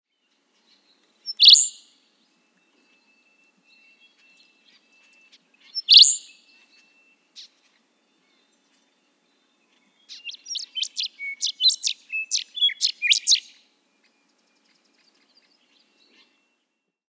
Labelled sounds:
Rufous Songlark (Cincloramphus mathewsi)
- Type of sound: song
- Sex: male
- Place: Mount Wood Homestead area, Sturt NP, New South Wales, Australia
- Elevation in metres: 130
- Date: 2020-08-28 08:00